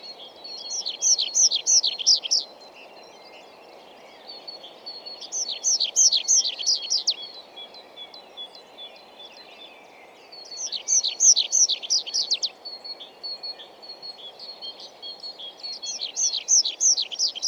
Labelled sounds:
Tree Pipit (Anthus trivialis)
- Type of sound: song
- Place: Montfort-sur-Boulzane, Aude, Occitanie, France
- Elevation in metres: 1400
- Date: 2021-05-09 10:00